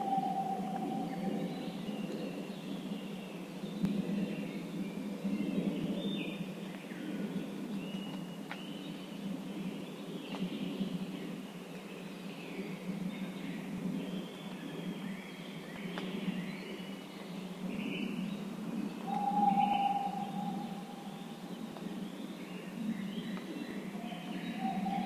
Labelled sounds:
Tawny Owl (Strix aluco)
- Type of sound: song